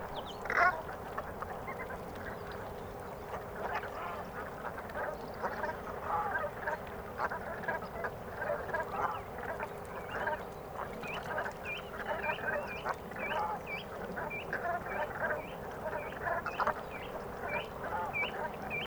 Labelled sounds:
Brant Goose (Branta bernicla)
- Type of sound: call